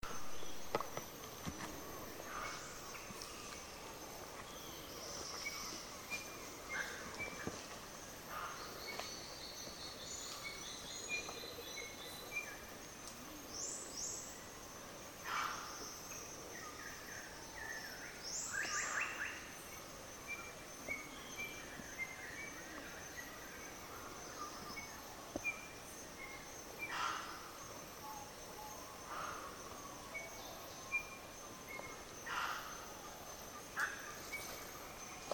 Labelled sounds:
Trumpet Manucode (Phonygammus keraudrenii)
- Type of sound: call
- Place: Lake Murray, Middle Fly, Western Province, Papua New Guinea
- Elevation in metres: 40
- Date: 2016-06-13 08:00
- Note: These birds give the harsh retching call typical of this lowland taxon; it is clear several species are involved split between the lowlands and the highlands